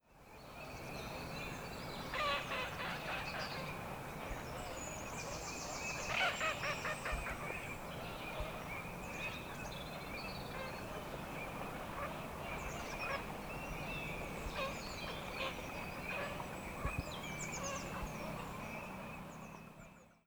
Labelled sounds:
Eurasian Teal (Anas crecca)
- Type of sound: call
- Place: Vila Nova de Anços (near Soure), Soure, Coimbra District, Portugal
- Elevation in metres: 10
- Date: 2022-12-27 08:00